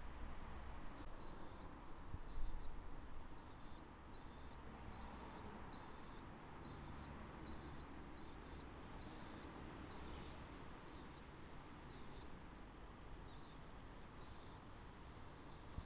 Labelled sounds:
Rock Dove (Columba livia)
- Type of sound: begging call